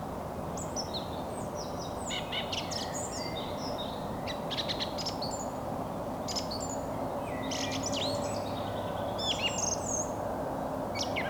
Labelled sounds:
Song Thrush (Turdus philomelos)
- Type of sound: song